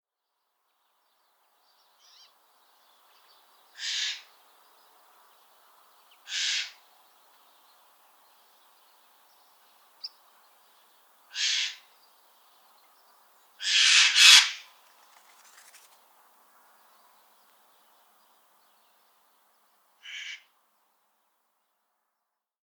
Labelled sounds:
Eurasian Jay (Garrulus glandarius)
- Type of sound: call
- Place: Ida Gerhard, Netherlands
- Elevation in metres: 10
- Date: 2021-10-16 08:03